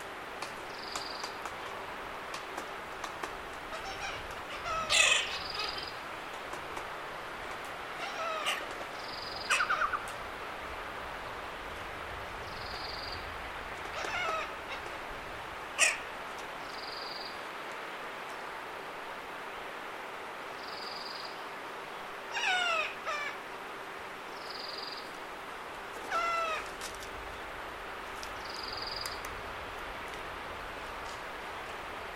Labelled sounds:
Magellanic Woodpecker (Campephilus magellanicus)
- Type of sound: call